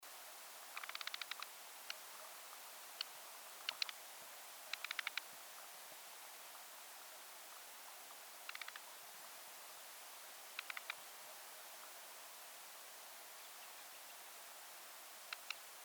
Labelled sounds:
Desert Wheatear (Oenanthe deserti)
- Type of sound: alarm call
- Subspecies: deserti
- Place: Hegra, AlUla, Al Madinah Province, Saudi Arabia
- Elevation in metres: 950
- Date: 2021-12-12 07:33